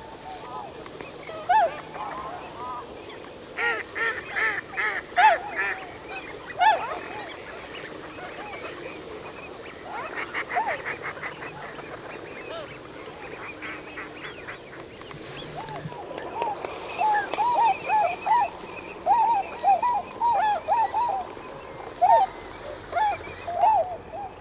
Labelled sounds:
Tundra Swan (Cygnus columbianus)
- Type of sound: call